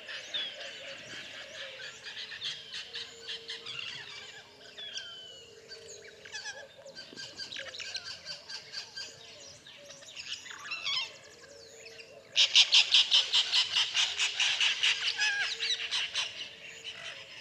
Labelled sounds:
White-fronted Amazon (Amazona albifrons)
- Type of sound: call